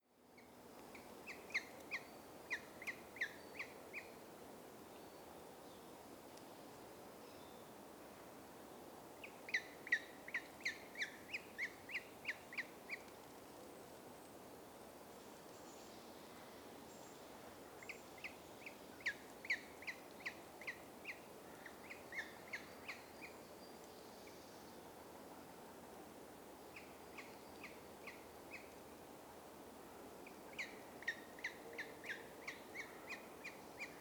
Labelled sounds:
Grey-headed Woodpecker (Picus canus)
- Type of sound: call
- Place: ROD Browarnik (near Tychy), Tychy, śląskie, Poland
- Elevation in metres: 260
- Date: 2021-02-21 10:16